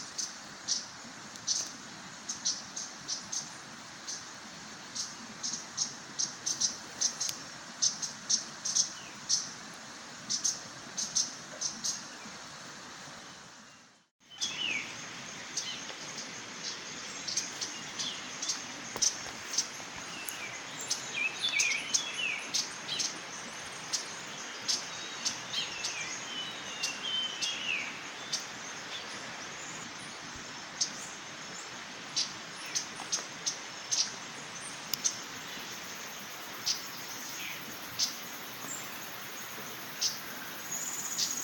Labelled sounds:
Dusky-faced Tanager (Mitrospingus cassinii)
- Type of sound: call